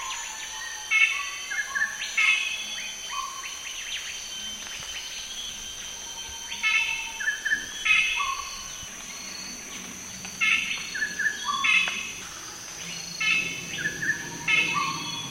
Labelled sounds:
Greater Racket-tailed Drongo (Dicrurus paradiseus)
- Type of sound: call, song
- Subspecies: platurus
- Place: Taman Negara, Pahang, Malaysia
- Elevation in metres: 100
- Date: 2013-09-10 13:30